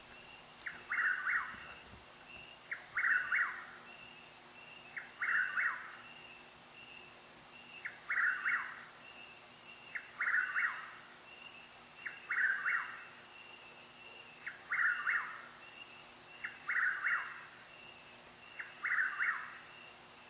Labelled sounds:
Chuck-will's-widow (Antrostomus carolinensis)
- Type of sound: song
- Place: Brush Creek (near West Union), Adams County, Ohio, United States
- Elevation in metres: 180
- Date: 2014-05-17 21:00
- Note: Recorded around 9:09pm on 17 May 2014 near the Eulett Center, Edge of Appalachia Preserve (Adams Co. Ohio). Response to my having played a Chuck-wills-widow recording from the Sibley app on my phone. Recorded using a Sony Hi-MD recorder, model MZ-RH910, with a Sennheiser ME67 microphone. Edited later in Audacity (cropped out this section of the recording, high pass filter and noise reduction, and amplification). Called from nearby dense woods (mixed cedar and deciduous). Temps were on the cool side, but the weather was otherwise pleasant